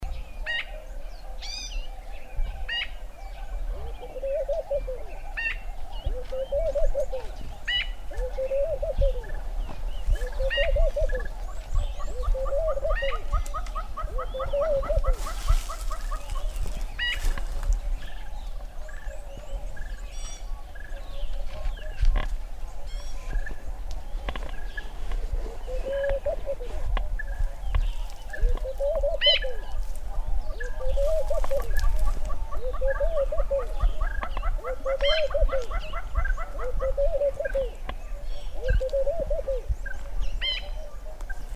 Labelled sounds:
Laughing Dove (Spilopelia senegalensis)
- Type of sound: song
- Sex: male
- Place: Niwadji, Extreme North, Cameroon
- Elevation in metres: 300
- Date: 1997-11-20 16:30